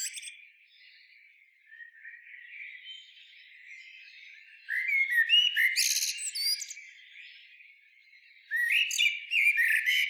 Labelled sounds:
Common Blackbird (Turdus merula)
- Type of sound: song